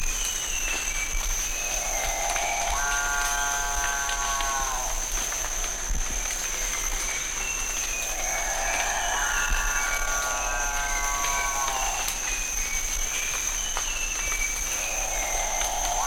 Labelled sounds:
Capuchinbird (Perissocephalus tricolor)
- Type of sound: song
- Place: km 88 area, Bolivar 100 -, Venezuela
- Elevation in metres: 200
- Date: 1994-10-22 05:45